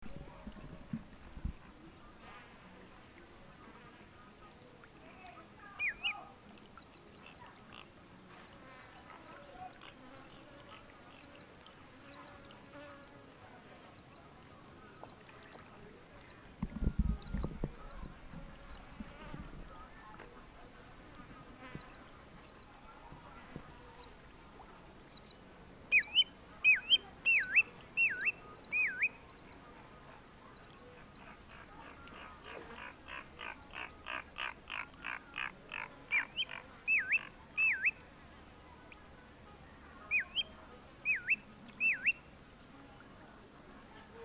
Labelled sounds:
Bristle-thighed Curlew (Numenius tahitiensis)
- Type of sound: call
- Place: Lagon Bleu, Rangiroa, Tuamotu Arch., French Polynesia, France
- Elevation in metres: 0
- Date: 2012-03-13 14:00
- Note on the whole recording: pair occupying motu often perching atop dead crownless coconut palms